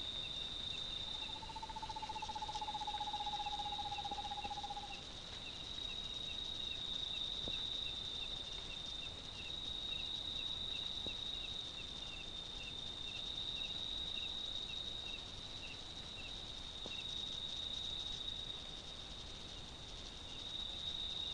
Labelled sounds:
Foothill Screech Owl (Megascops roraimae)
- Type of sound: song